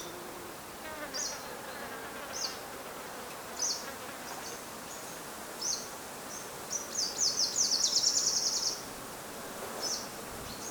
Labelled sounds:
Greenish Warbler (Phylloscopus trochiloides)